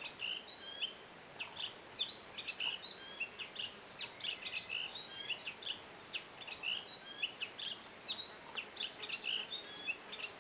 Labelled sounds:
Icterine Warbler (Hippolais icterina)
- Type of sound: song